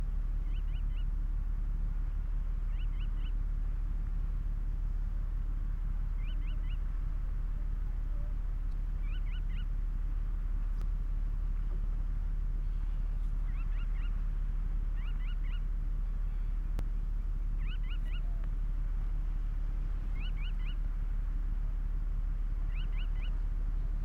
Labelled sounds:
Red Knot (Calidris canutus)
- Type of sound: call, flight call
- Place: Grenen, Skagen, Frederikshavn Municipality, North Denmark Region, Denmark
- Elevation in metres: 0
- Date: 2022-08-13 06:15
- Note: migrating bird, coming in from the sea